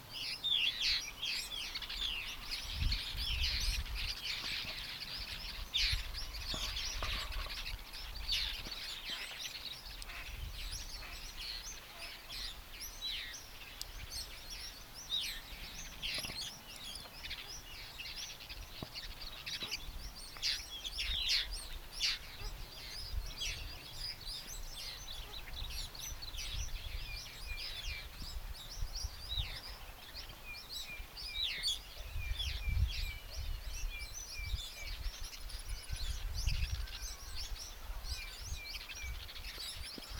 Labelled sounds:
South African Cliff Swallow (Petrochelidon spilodera)
- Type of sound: call